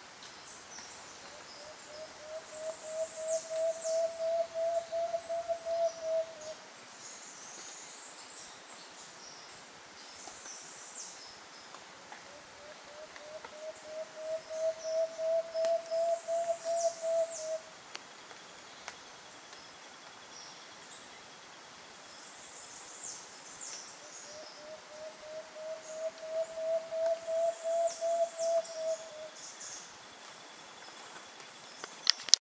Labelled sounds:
Plain-backed Antpitta (Grallaria haplonota)
- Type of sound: song